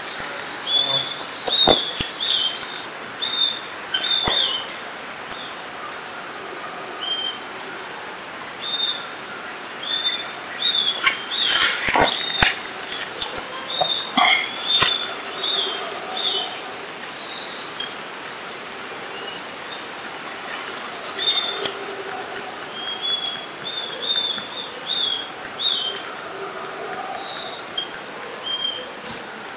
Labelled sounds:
Grey-crowned Flatbill (Tolmomyias poliocephalus)
- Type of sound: song
- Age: adult
- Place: Reserva Natural da Vale - Linhares, Espirito Santo, Brazil
- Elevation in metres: 70
- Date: 2019-10-18 8:58